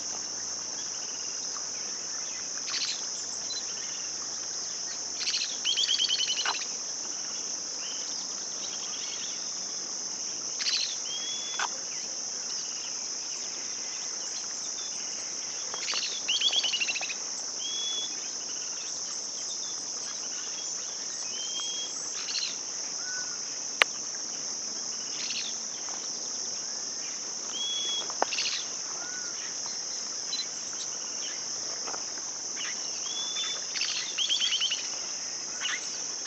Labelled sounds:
Southern Beardless Tyrannulet (Camptostoma obsoletum)
- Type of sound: song